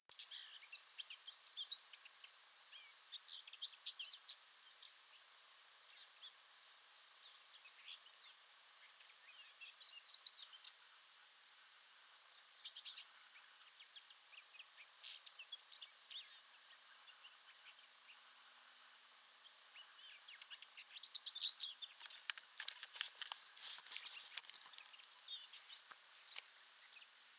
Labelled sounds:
Hume's Whitethroat (Curruca althaea)
- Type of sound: song, subsong
- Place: Madhure Kere, Bangalore Rural, Karnataka, India
- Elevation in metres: 850
- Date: 2016-10-22 07:30